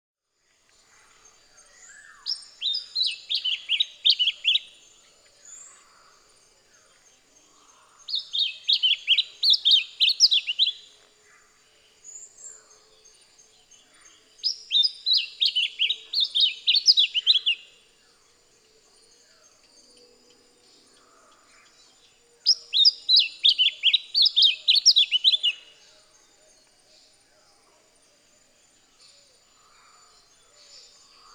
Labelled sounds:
Golden-bellied Flyrobin (Microeca hemixantha)
- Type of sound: song
- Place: Lorulun area, Yamdena, Maluku, Indonesia
- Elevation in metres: 60
- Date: 2023-12-03 17:00
- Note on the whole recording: Songs from a bird singing in the canopy of tall forest